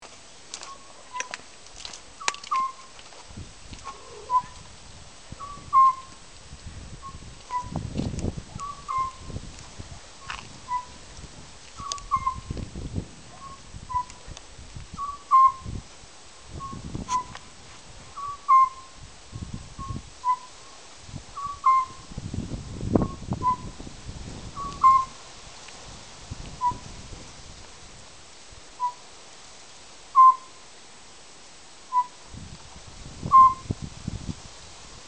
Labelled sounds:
Cyprus Scops Owl (Otus cyprius)
- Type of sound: song
- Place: Marathounta, Paphos, Cyprus
- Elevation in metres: 300
- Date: 2012-03-22 23:00